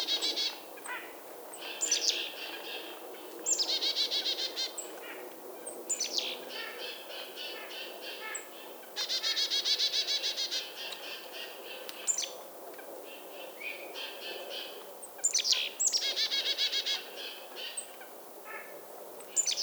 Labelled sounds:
Carolina Chickadee (Poecile carolinensis)
- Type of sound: call
- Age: adult
- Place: Stony Man Overlook, SNP, Page County, Virginia, United States
- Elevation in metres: 950
- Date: 2024-02-06 10:02